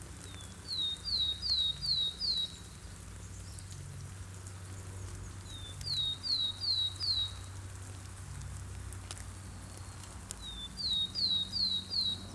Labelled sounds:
Willow Tit (Poecile montanus)